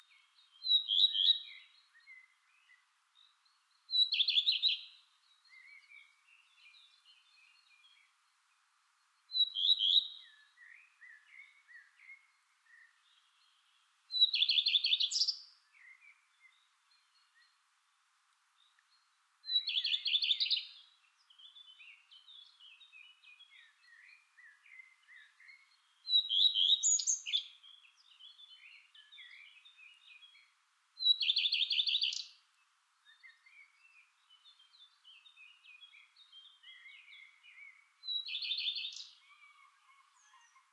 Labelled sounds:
Common Redstart (Phoenicurus phoenicurus)
- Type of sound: song
- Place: Dahme-Spreewald (near Heidesee), Brandenburg, Germany
- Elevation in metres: 50
- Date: 2022-06-17 05:41